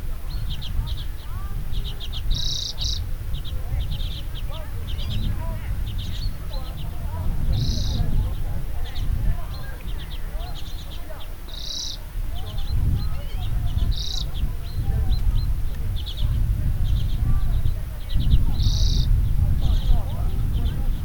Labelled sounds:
Lesser Redpoll (Acanthis cabaret)